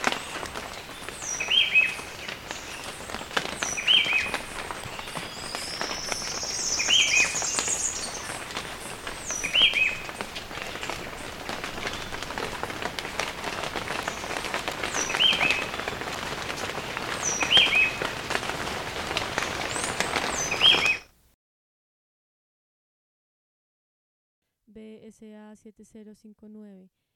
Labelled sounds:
Grey-breasted Wood Wren (Henicorhina leucophrys)